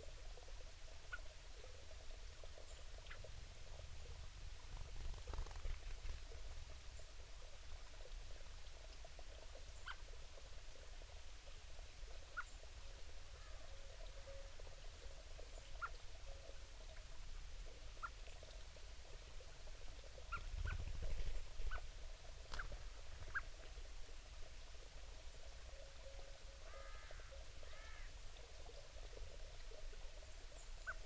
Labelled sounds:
Common Blackbird (Turdus merula)